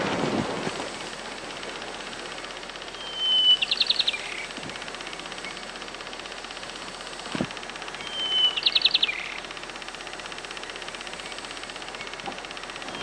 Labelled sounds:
African Rock Pipit (Anthus crenatus)
- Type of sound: song
- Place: Maluti-a-Phofung Local Municipality (near Harrismith), Thabo Mofutsanyane, Free State, South Africa
- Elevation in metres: 1900
- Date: 2007-10-18 08:30